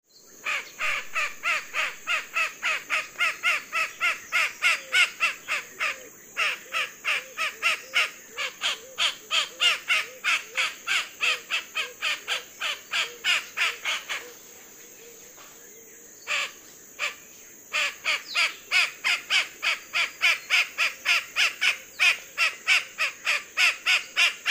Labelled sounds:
Mao (Gymnomyza samoensis)
- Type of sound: alarm call
- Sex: female
- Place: Upolu, Lake Lanoto'o, Western Samoa
- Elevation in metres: 650
- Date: 2012-07-06 07:47
- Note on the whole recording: Female bird reacting on team of scientists entering breeding territory -used:no